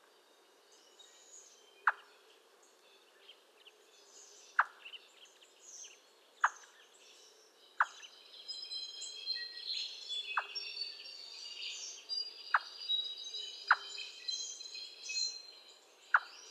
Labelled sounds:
Mountain Trogon (Trogon mexicanus)
- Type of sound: call